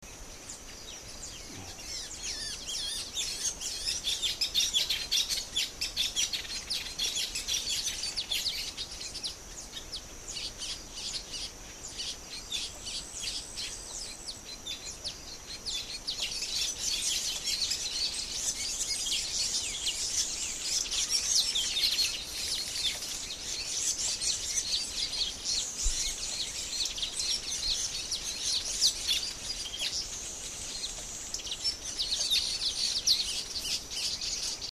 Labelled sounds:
Vieillot's Black Weaver (Ploceus nigerrimus)
- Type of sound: song
- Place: Kisere Forest (2X2kms) next to Kakamega Forest, Kenya
- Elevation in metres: 1600
- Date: 2012-04-08
- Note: Large flock nesting in a tree overlooking a hut/homestead. 200m from rain forest